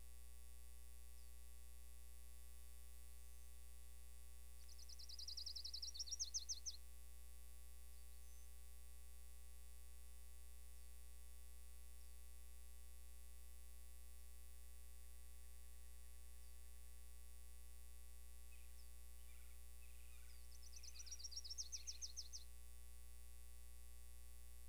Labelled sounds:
Lucy's Warbler (Leiothlypis luciae)
- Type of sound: song